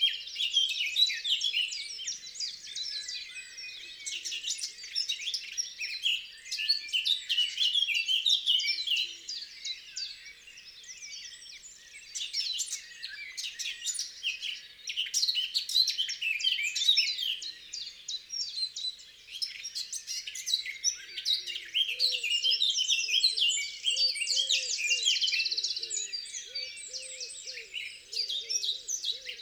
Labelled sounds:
Eurasian Blackcap (Sylvia atricapilla)
- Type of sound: song